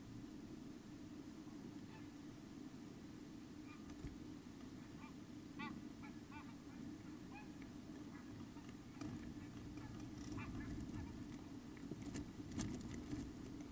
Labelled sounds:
Greater White-fronted Goose (Anser albifrons)
- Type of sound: nocturnal flight call
- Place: Ireland (near Waterford), Kilkenny, County Kilkenny, Ireland
- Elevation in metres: 40
- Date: 2020-10-03 01:08